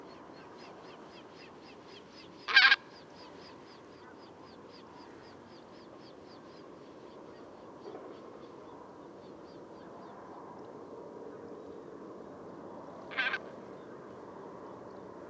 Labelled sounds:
Greater White-fronted Goose (Anser albifrons)
- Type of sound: call
- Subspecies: albifrons
- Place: Grossbuch, Sachsen, Germany
- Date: 2009-11-30